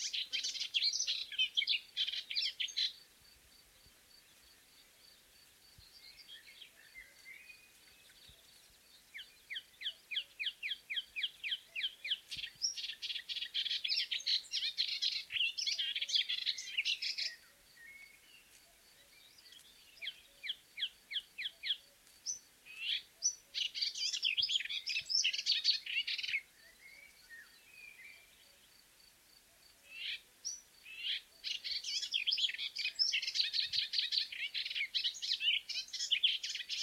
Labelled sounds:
Melodious Warbler (Hippolais polyglotta)
- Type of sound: song